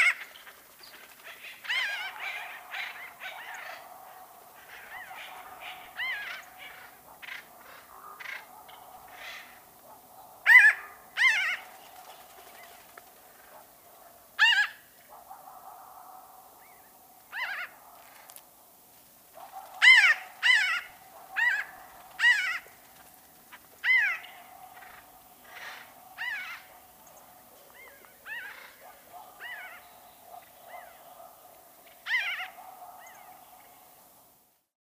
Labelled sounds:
Pinyon Jay (Gymnorhinus cyanocephalus)
- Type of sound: call